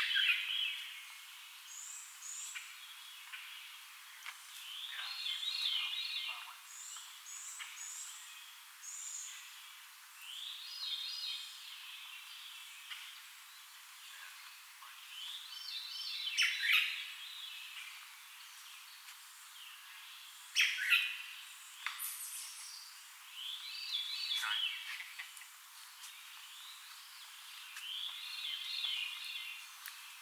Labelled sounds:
Veery (Catharus fuscescens)
- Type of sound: song